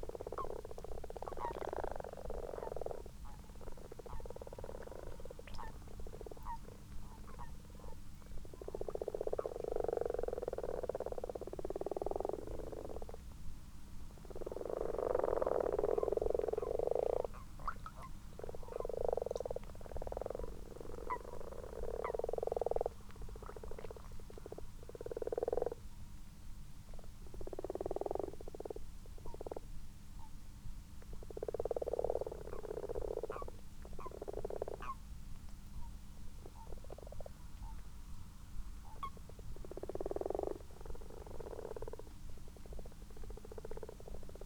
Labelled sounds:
Common Frog (Rana temporaria)
- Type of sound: advertisement call